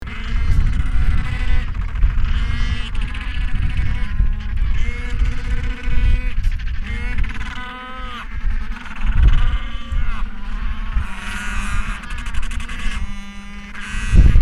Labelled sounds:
Royal Penguin (Eudyptes schlegeli)
- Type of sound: call
- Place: Sandy Bay, Macquarie Island, Australia
- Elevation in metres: 10
- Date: 2014-11-15 09:30